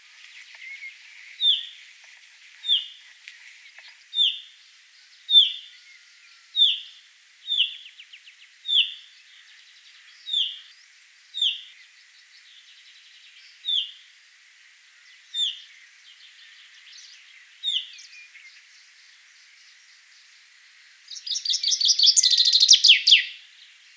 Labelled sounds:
Common Chaffinch (Fringilla coelebs)
- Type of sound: call, "rain call"
- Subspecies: coelebs
- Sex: male
- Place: Stepantsminda, Mtskheta-Mtianeti, Georgia
- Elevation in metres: 1900
- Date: 2019-06-04 09:00
- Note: yet another type of "rain call", descending call, maybe the so-called "Crimean"-type? in the end of recording a full strophe of typical chaffinch song